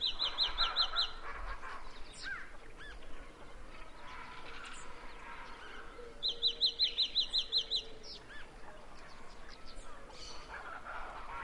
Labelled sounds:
Masked Gnatcatcher (Polioptila dumicola)
- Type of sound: song